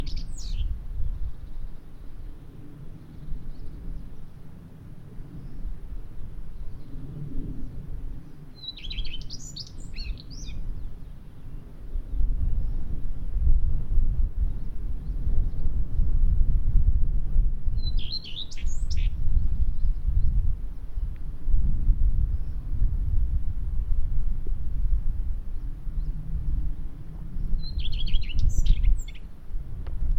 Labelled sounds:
Common Redstart (Phoenicurus phoenicurus)
- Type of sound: song
- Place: Nienburg/Weser (near Stolzenau), Detmold, Lower Saxony, Germany
- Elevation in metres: 40
- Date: 2022-05-07 13:30